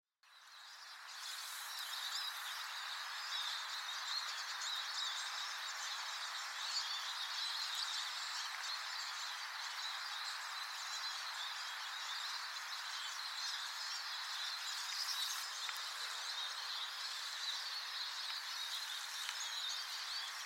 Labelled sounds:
Eurasian Siskin (Spinus spinus)
- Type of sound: song
- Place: Dommeilplantsoen, near Genneper Parken, Eindhoven, Noord-Brabant, Netherlands
- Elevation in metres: 20
- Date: 2023-01-28 10:41